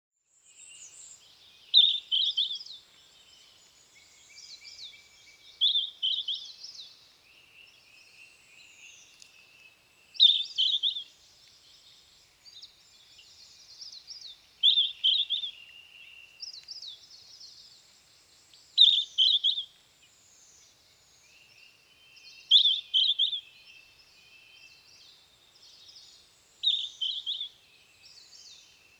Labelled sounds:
Himalayan Bluetail (Tarsiger rufilatus)